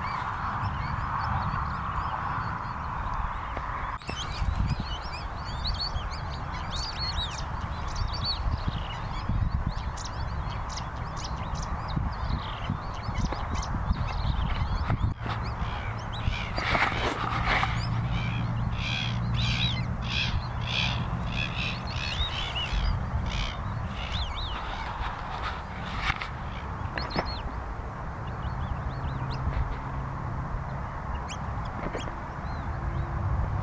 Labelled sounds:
White-faced Whistling Duck (Dendrocygna viduata)
- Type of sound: call